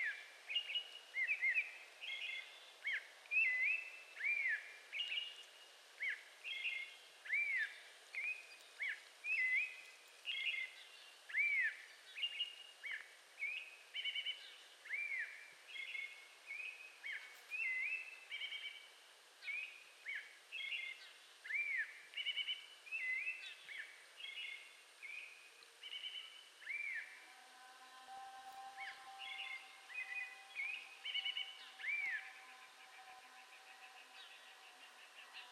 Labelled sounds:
White-throated Thrush (Turdus assimilis)